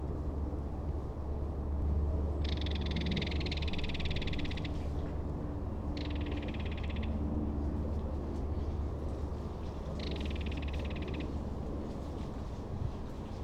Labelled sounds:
Belted Kingfisher (Megaceryle alcyon)
- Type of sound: call
- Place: Roach Bridge (near Samlesbury), Lancashire, England, United Kingdom
- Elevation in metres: 30
- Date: 2021-12-27 11:30